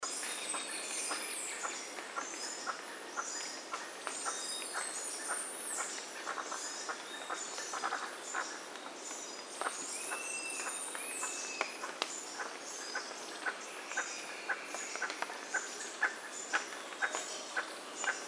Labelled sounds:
White-throated Toucanet (Aulacorhynchus albivitta)
- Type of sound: call
- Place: Below Mashiramo, Cesar, Colombia
- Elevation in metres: 2300
- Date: 2022-11-13 05:37